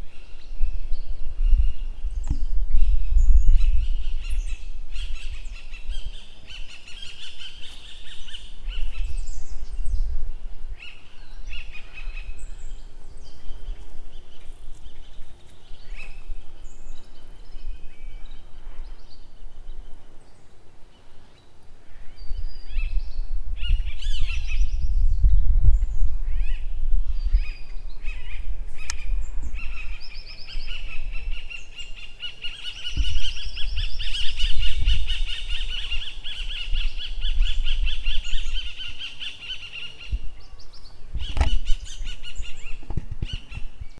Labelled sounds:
Roadside Hawk (Rupornis magnirostris)
- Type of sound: call